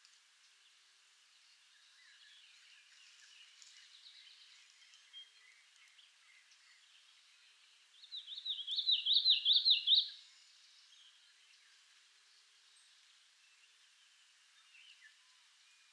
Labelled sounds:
Painted Whitestart (Myioborus pictus)
- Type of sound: song